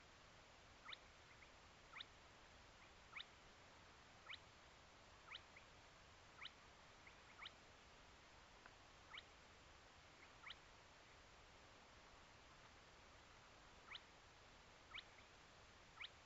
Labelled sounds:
Spotted Crake (Porzana porzana)
- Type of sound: song